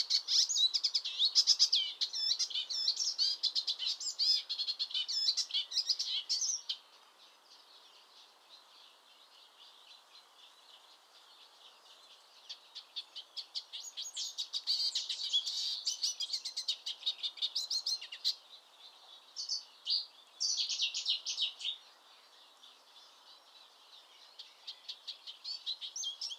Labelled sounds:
Western Olivaceous Warbler (Iduna opaca)
- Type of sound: song